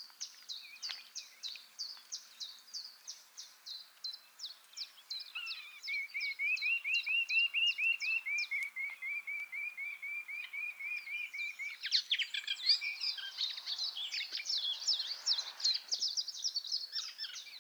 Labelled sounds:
Moustached Warbler (Acrocephalus melanopogon)